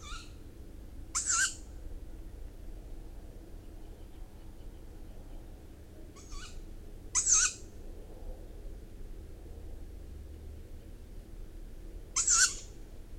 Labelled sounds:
Tawny Owl (Strix aluco)
- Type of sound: begging call